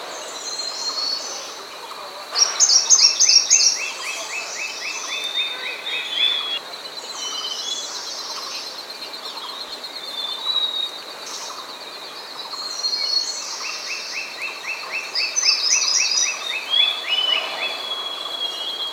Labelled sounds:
Grey-cheeked Warbler (Phylloscopus poliogenys)
- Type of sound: song
- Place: Ta Nung Valley, Da Lat, Vietnam
- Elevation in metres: 1200
- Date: 2018-03-27 09:00
- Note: In middle storey of broadleaf forest area above the valley